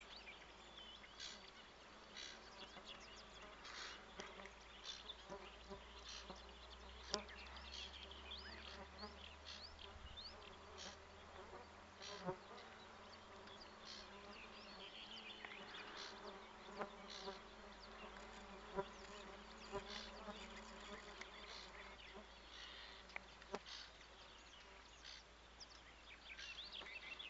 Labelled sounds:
Marsh Warbler (Acrocephalus palustris)
- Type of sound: alarm call
- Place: Poretskiy rayon, Chuvashia, Russian Federation
- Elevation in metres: 160
- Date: 2013-06-09 07:00